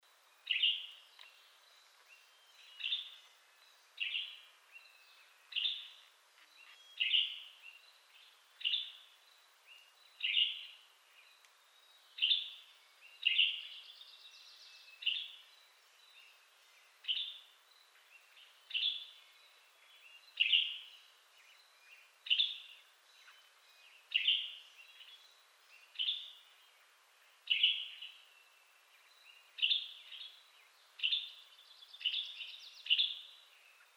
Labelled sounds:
Western Tanager (Piranga ludoviciana)
- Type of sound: song, song phrases
- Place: Arcadia Campground, Pinalenos, Graham County, Arizona, United States
- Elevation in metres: 2000
- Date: 2015-06-02 19:07